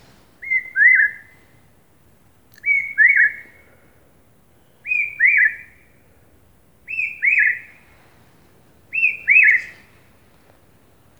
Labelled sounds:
Large Hawk-Cuckoo (Hierococcyx sparverioides)
- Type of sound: call
- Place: Fambonglho Wild Life Sanctuary, East Sikkim, Sikkim, India
- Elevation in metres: 1600
- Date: 2019-03-27 11:30